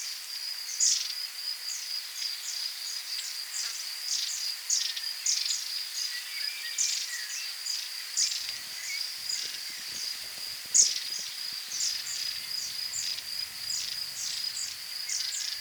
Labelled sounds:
Long-tailed Tit (Aegithalos caudatus)
- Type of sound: call